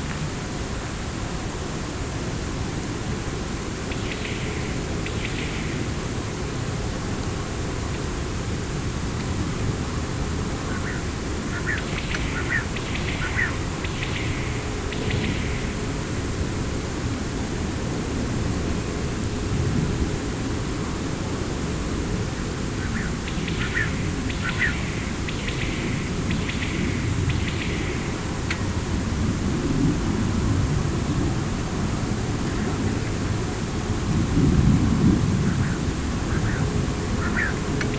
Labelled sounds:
Common Quail (Coturnix coturnix)
- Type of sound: song